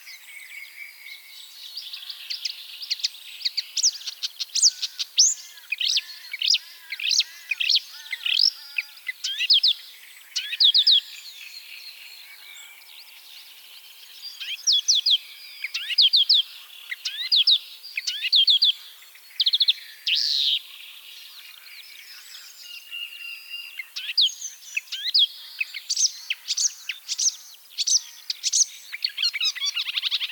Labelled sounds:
Marsh Warbler (Acrocephalus palustris)
- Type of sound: song